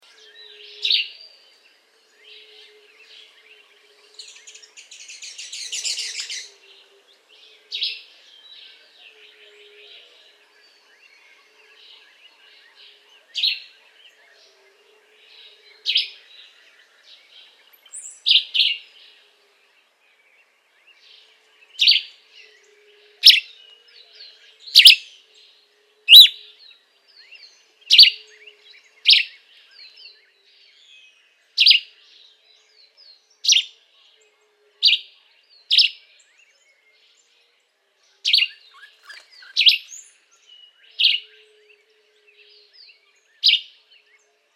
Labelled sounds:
Yellow-green Vireo (Vireo flavoviridis)
- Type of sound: song
- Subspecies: hypoleucus
- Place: Arroyo La Aduana, Álamos, Sonora, Mexico
- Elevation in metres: 600
- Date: 2019-07-23 07:25
- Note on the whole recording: individual no 3 recorded on this date